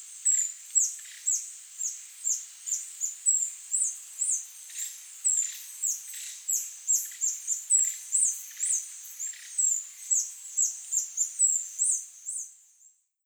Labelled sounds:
Reddish Hermit (Phaethornis ruber)
- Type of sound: song